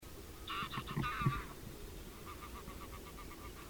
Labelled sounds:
Greylag Goose (Anser anser)
- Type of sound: flight call
- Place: little rann of kutch gujarat india, India
- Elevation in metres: 70
- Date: 2011-12-30